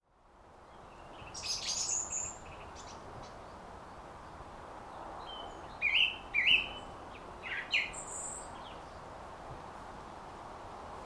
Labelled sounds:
Song Thrush (Turdus philomelos)
- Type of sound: song
- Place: Lichfield District (near Hilton), Staffordshire, England, United Kingdom
- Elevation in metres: 110
- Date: 2020-07-20 09:30
- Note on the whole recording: Not seen; singing from small area of woodland by road. Another bird singing more distantly, barely audible here